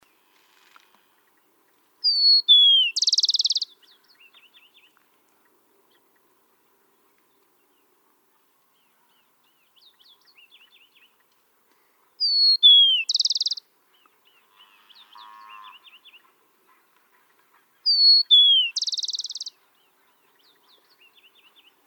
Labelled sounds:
Rufous-collared Sparrow (Zonotrichia capensis)
- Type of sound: Song
- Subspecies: costaricensis
- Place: Montaña del Oso, Chía, Cundinamarca, Colombia
- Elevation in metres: 3156
- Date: 2012-04-11 09:01
- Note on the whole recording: On isolated tree in pasture